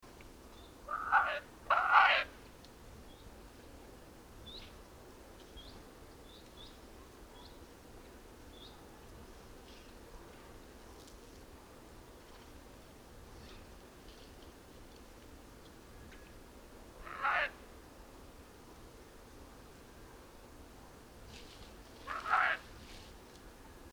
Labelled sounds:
Chestnut-naped Spurfowl (Pternistis castaneicollis)
- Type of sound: call
- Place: Dinsho Park Headquarters, Ethiopia
- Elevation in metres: 3200
- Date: 2014-12-31 15:00
- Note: calls from a unseen bird on the ground in open juniper woodland